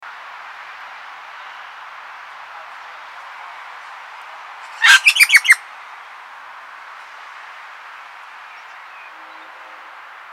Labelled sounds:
Red Wattlebird (Anthochaera carunculata)
- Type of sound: call
- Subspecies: carunculata
- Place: Belmont, Greater Geelong City, Victoria, Australia
- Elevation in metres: 0
- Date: 2015-10-17 08:09